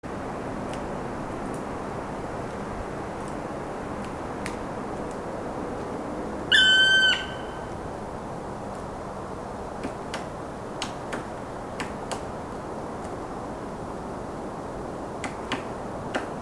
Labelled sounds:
Black Woodpecker (Dryocopus martius)
- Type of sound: call
- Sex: female
- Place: Cheboksary, gorod Cheboksary, Chuvashia, Russian Federation
- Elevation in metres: 180
- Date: 2017-03-18 10:30